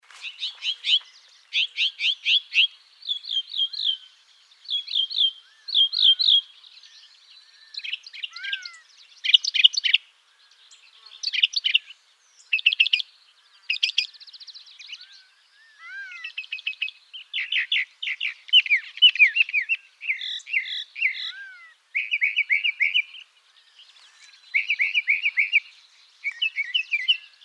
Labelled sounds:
Northern Mockingbird (Mimus polyglottos)
- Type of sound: song
- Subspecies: polyglottos
- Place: San Bernardino National Wildlife Refuge, Cochise County, Arizona, United States
- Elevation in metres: 1100
- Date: 2015-04-30 07:32